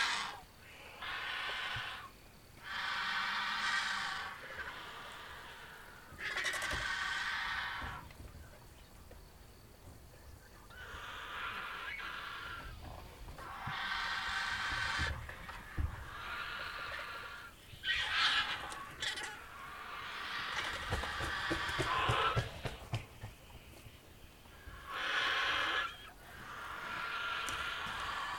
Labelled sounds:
Griffon Vulture (Gyps fulvus)
- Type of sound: call